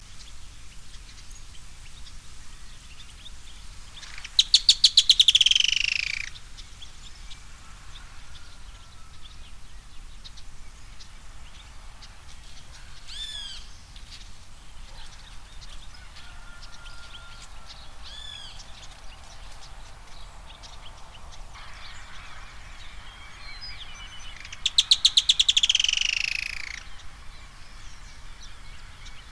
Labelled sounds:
Curve-billed Reedhaunter (Limnornis curvirostris)
- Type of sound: song
- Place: Taim area, Rio Grande do Sul, Brazil
- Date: 2005-08-08 07:30
- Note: ID certainty 100%. (Archiv. tape 381 side B track 45 seq. A)